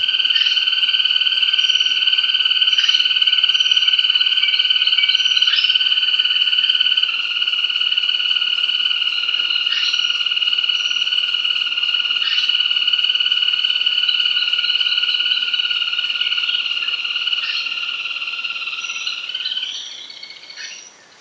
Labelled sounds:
Cinnamon-rumped Foliage-gleaner (Philydor pyrrhodes)
- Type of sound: song
- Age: adult
- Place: Sinop, Cascalheiras - Mato Grosso, Brazil
- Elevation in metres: 340
- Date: 2022-09-18 18:11
- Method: in the hand